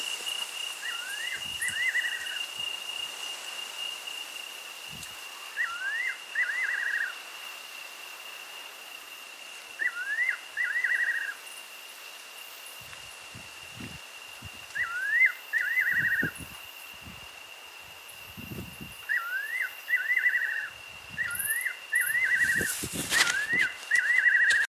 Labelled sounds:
Fiery-necked Nightjar (Caprimulgus pectoralis)
- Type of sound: song
- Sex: male
- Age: adult
- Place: Greater Hermanus, Overberg District Municipality, Western Cape, South Africa
- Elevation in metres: 190
- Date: 2022-03-10 19:30